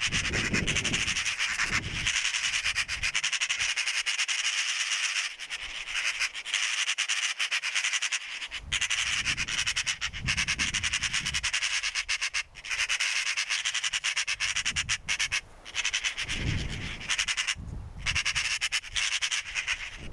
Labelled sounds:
Eurasian Magpie (Pica pica)
- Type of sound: call